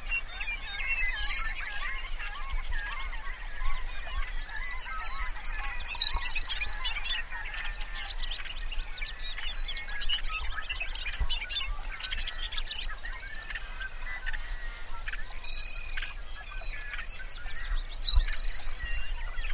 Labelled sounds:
Baird's Sparrow (Centronyx bairdii)
- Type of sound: song